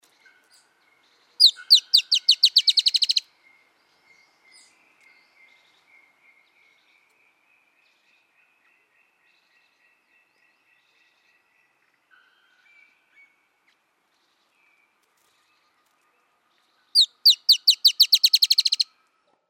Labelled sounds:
Dusky-tailed Antbird (Drymophila malura)
- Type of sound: song
- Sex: male
- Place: Teresópolis, RJ. Canoas, Brazil
- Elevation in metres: 900
- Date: 2002-09-11 06:47
- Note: Montane secondary growth